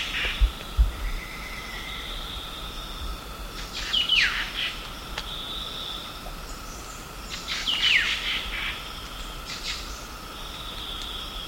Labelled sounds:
Ashy Woodpecker (Mulleripicus fulvus)
- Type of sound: call